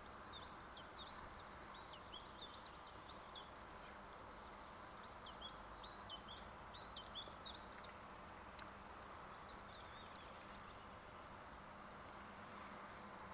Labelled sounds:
Common Chiffchaff (Phylloscopus collybita)
- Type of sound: song